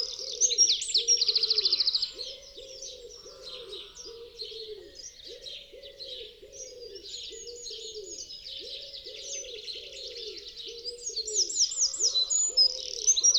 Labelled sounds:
Eurasian Wren (Troglodytes troglodytes)
- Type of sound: song